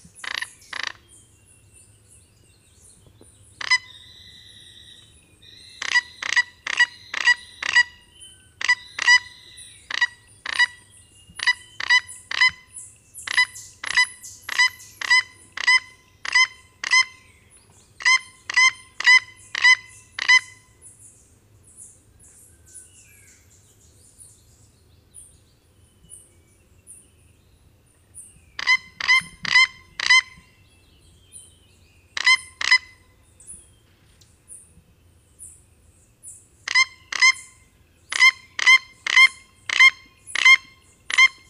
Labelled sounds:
Plate-billed Mountain Toucan (Andigena laminirostris)